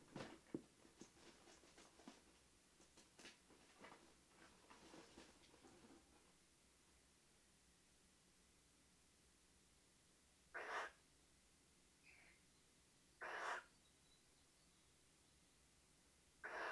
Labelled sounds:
Western Barn Owl (Tyto alba)